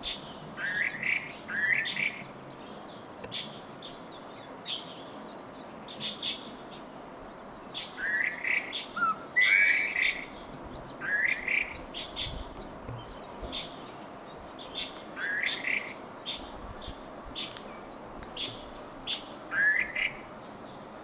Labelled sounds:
Taiwan Scimitar Babbler (Pomatorhinus musicus)
- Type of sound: duet